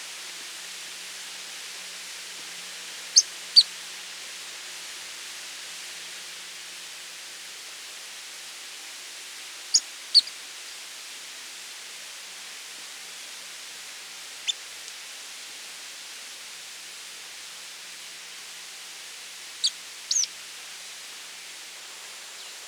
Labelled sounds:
River Tyrannulet (Serpophaga hypoleuca)